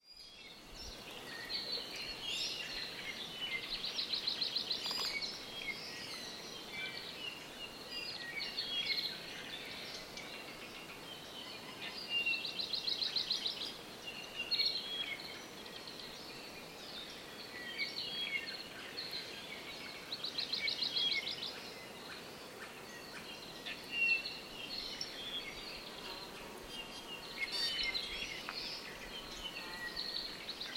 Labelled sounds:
Hawaii Creeper (Loxops mana)
- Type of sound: call, song
- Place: Kipuka Ahiu, Northwest Fragment, Hawaii County, Hawaii, United States
- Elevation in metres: 1800
- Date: 2010-02-15 14:11